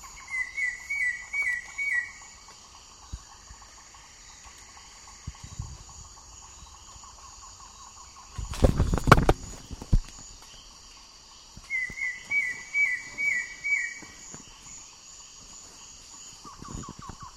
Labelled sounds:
Cocha Antshrike (Thamnophilus praecox)
- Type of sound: song